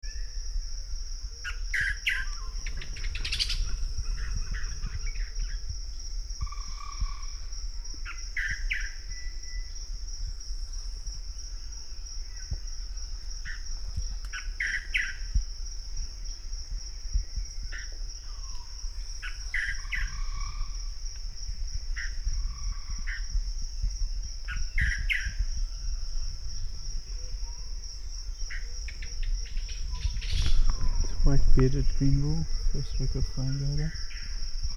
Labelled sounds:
White-bearded Greenbul (Criniger ndussumensis)
- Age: adult
- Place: Belize, Cabinda, Angola
- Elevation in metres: 360
- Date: 2022-09-24 10:00
- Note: First record of White-bearded Greenbul for Angola. Associated with the following publication: Mills MSL, Ferreira R, Vaz Pinto P. 2023. Twenty-three new bird species for Angola, including Mayombe National Park in Cabinda Province, and other noteworthy records. Ostrich 2023: 1-8